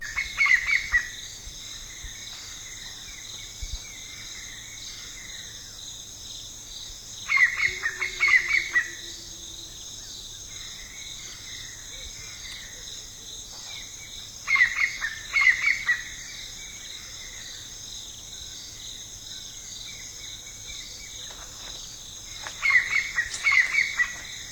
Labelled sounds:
Crested Francolin (Ortygornis sephaena)
- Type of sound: song
- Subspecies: rovuma
- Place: Cheringoma, Sofala, Mozambique
- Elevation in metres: 280
- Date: 2011-01-05 04:05